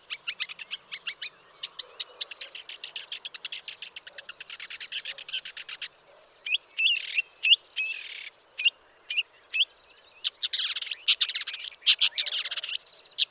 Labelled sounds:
Woodchat Shrike (Lanius senator)
- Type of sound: song